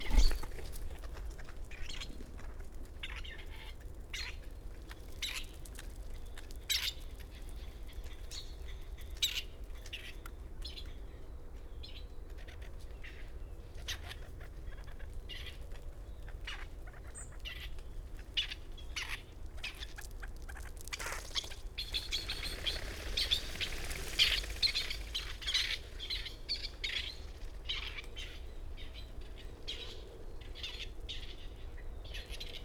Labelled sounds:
Grey Partridge (Perdix perdix)
- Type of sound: call
- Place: Borough of Harrogate (near South Stainley), North Yorkshire, England, United Kingdom
- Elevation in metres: 80
- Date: 2016-09-15 07:44
- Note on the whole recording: Grey partridge call ... not filtered ... parabolic ... background noise